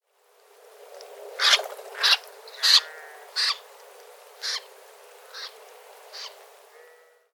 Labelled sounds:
Common Snipe (Gallinago gallinago)
- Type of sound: call
- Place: Helmsand, Elpersbüttel, Dithmarschen, Germany
- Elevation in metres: 0
- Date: 2012-08-12
- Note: At the shore of the wadden sea